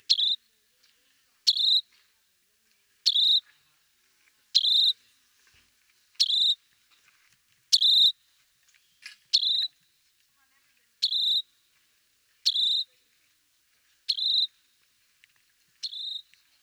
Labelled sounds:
Rock Wren (Salpinctes obsoletus)
- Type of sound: call
- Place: Montealbán, Santa María Atzompa, Oaxaca, Mexico
- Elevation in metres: 1900
- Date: 2023-11-30 13:24